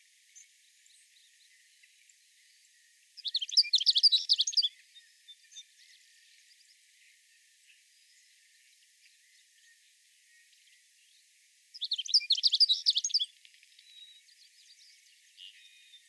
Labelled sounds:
Bell's Sparrow (Artemisiospiza belli)